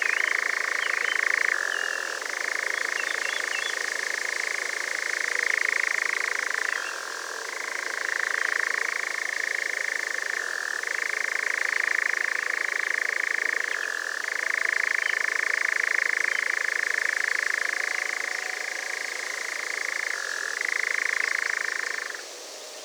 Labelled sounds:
European Nightjar (Caprimulgus europaeus)
- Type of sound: song